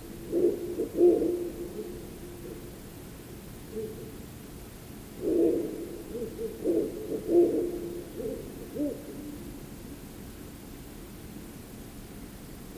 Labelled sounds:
Ural Owl (Strix uralensis)
- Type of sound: song